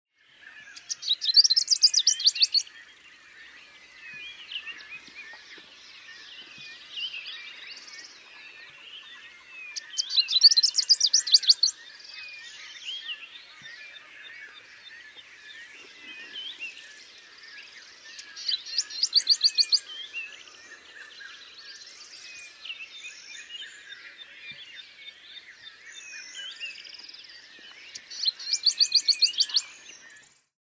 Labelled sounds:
White-bellied Sunbird (Cinnyris talatala)
- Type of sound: song
- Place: Ladysmith area, Kwazulu-Natal, South Africa
- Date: 2014-10-27 06:00